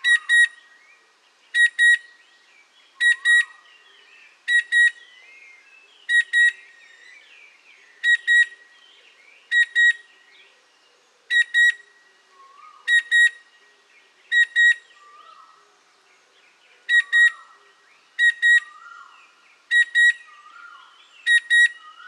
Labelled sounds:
Chestnut-winged Cuckoo (Clamator coromandus)